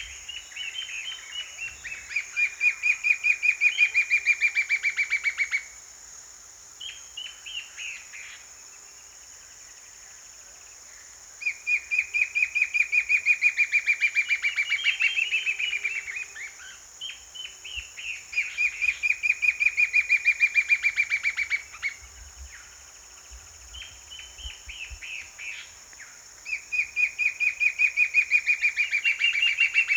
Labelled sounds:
Black-tailed Antbird (Myrmoborus melanurus)
- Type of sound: song